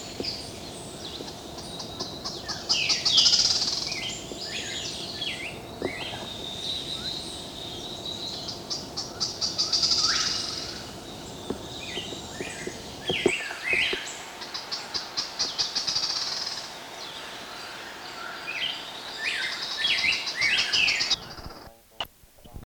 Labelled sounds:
Rufous-necked Foliage-gleaner (Syndactyla ruficollis)
- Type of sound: song